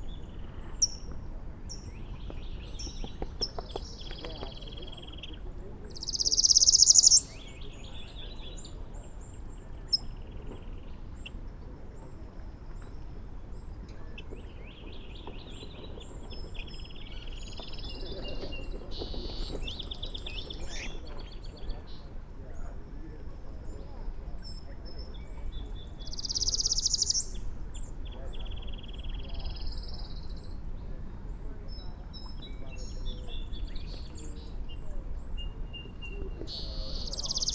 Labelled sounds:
Northern Parula (Setophaga americana)
- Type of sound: song